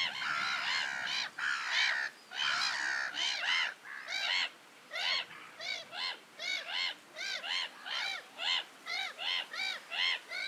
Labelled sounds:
Black-headed Gull (Chroicocephalus ridibundus)